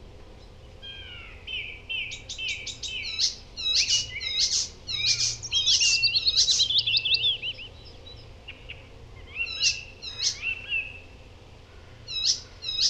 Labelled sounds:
Icterine Warbler (Hippolais icterina)
- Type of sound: song